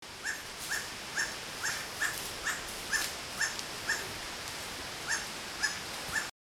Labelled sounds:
Emerald Toucanet (Aulacorhynchus prasinus)
- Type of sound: call
- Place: Reserva Biológica Misoco, Honduras
- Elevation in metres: 1596
- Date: 2012-05-05